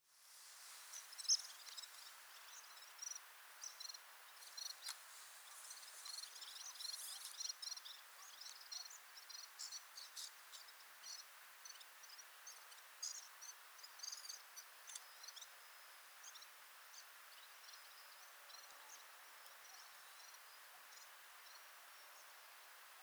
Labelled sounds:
Red-fronted Serin (Serinus pusillus)
- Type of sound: call, flight call
- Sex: female, male
- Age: adult
- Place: Stepantsminda, Mtskheta-Mtianeti, Georgia
- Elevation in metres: 2100
- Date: 2021-09-20 16:00